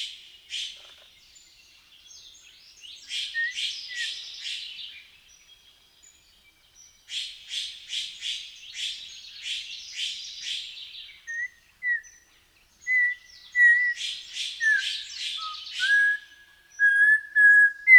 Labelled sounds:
Audubon's Oriole (Icterus graduacauda)
- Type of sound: song